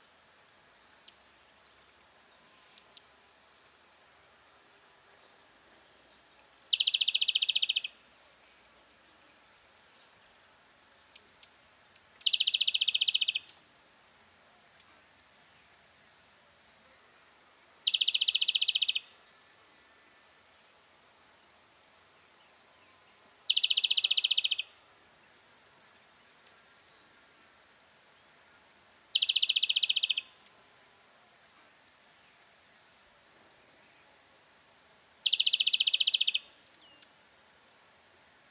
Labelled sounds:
Rufous-winged Sparrow (Peucaea carpalis)
- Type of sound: song